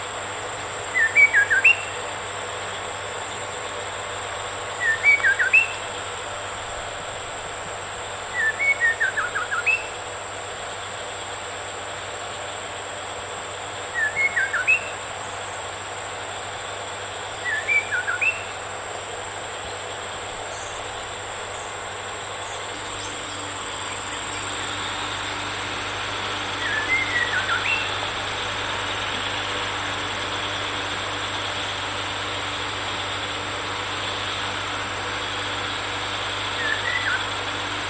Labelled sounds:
White-crowned Shama (Copsychus stricklandii)
- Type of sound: song
- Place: Tabin Wildlife Preserve, Lahad Datu, Sabah, Malaysia
- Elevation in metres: 280
- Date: 2013-08-24 17:00